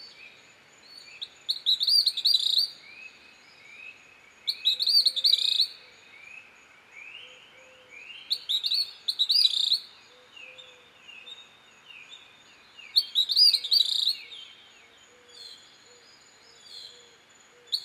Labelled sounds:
Grey Kingbird (Tyrannus dominicensis)
- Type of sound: dawn song